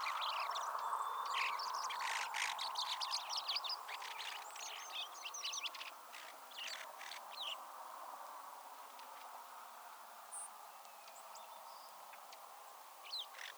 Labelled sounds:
Lark Sparrow (Chondestes grammacus)
- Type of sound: song